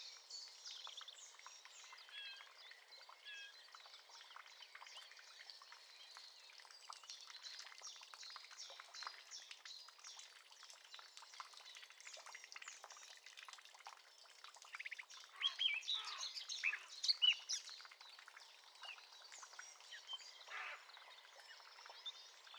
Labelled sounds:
Eurasian Blackcap (Sylvia atricapilla)